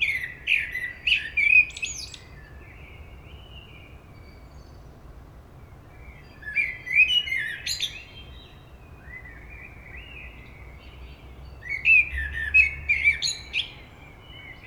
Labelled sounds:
Common Blackbird (Turdus merula)
- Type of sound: song